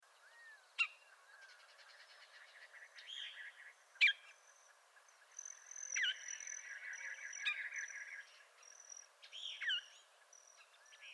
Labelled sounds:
Bullock's Oriole (Icterus bullockii)
- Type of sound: dawn calling
- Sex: male
- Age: adult
- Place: Portal, Arizona, United States
- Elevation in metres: 1400
- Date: 2020-04-17 05:30
- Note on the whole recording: adult male No 1 of two; not giving complex dawn song in mid-April, just rattles, day songs, and chert calls, but in a song-like manner at times; many California Towhee calls near the start; interval shortened at 2:15; interior perches 6 m up inside an isolated Arizona Walnut, then at 2 m on top of a leafless mesquite; long series of a variety of chert type calls in song-like fashion, progressively more day songs; near breeding habitat and presumed local breeder, probably a returnee; No 2 is XC609408, which includes brief complex dawn song as well as much 'dawn calling' and day songs